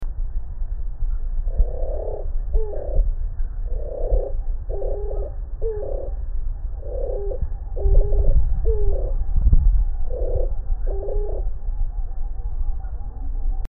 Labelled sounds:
Adamawa Turtle Dove (Streptopelia hypopyrrha)
- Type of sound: song
- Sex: male
- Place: Benoue National Park, Cameroon
- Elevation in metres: 380
- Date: 1998-12-10 07:00